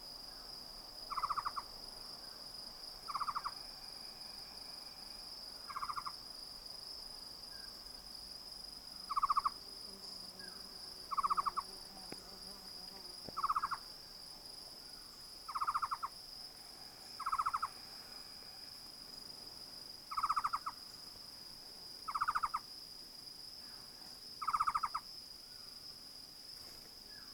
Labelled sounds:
Tepui Antpitta (Myrmothera simplex)
- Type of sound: call